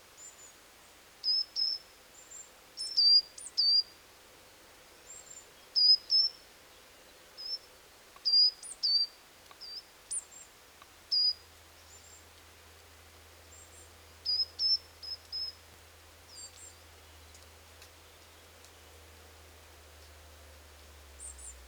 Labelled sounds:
Coal Tit (Periparus ater)
- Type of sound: call